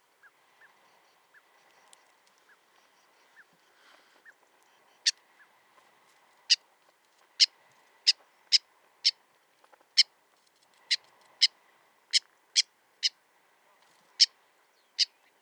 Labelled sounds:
Marmora's Warbler (Curruca sarda)
- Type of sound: call